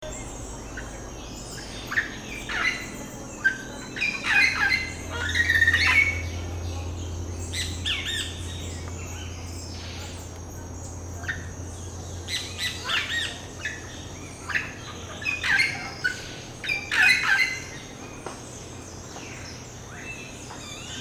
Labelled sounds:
Red-lored Amazon (Amazona autumnalis)
- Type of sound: song
- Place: Reserva Biológica Tirimbina, Sarapiquí, Heredia, Costa Rica
- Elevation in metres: 160
- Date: 2017-11-06 05:42